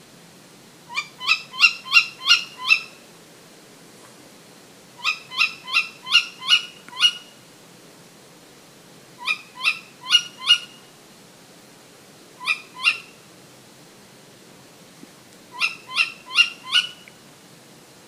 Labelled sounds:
Tawny Owl (Strix aluco)
- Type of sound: call
- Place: Loriol-sur-Drôme, Drôme, Auvergne-Rhône-Alpes, France
- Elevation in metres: 160
- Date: 2017-06-02 01:30
- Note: Unknown species, a couple of large birds nesting in a tila, recorded in the middle of the night. One of them took off while I was recording. Not sure about the sound type either. Griffon vulture spotted in the area